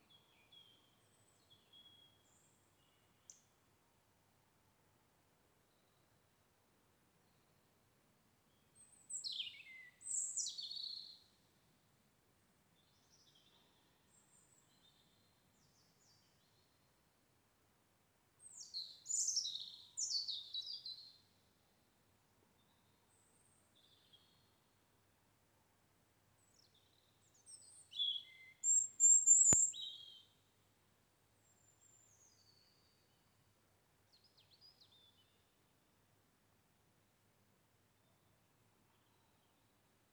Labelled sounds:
European Robin (Erithacus rubecula)
- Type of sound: song
- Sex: male
- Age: adult
- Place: Strona Boero 5 (near Boero), Provincia di Biella, Piemonte, Italy
- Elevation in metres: 460
- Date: 2023-02-25 18:40